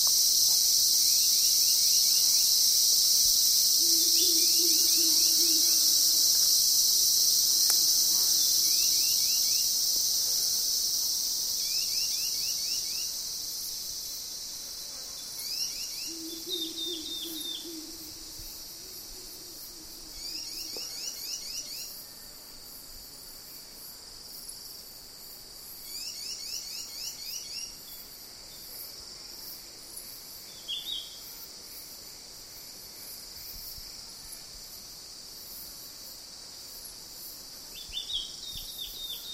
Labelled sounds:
Morotai White-eye (Zosterops dehaani)
- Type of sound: song